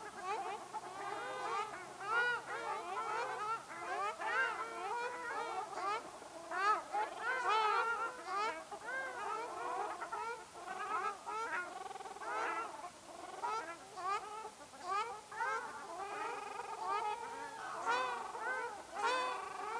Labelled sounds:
Ruddy Shelduck (Tadorna ferruginea)
- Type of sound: call